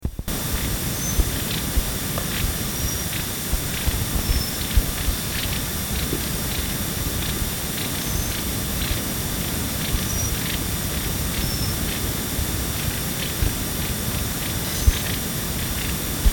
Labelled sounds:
Sumatran Wren-Babbler (Napothera albostriata)
- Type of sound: call
- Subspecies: albostriatus
- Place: Kerinci Seblat National Park, Sumatra, Indonesia
- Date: 1994-03-09
- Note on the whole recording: calling bird near forest floor. Often split as Sumatran Wren-babbler